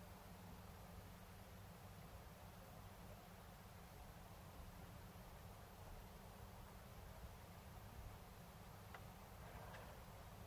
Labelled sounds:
Tawny Owl (Strix aluco)
- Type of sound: song